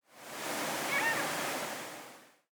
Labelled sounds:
Mediterranean Gull (Ichthyaetus melanocephalus)
- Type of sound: nocturnal flight call
- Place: Cordes-sur-Ciel, Tarn, Occitanie, France
- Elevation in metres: 280
- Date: 2022-03-31 00:15
- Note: High-pass filtered. d100 + clippy em172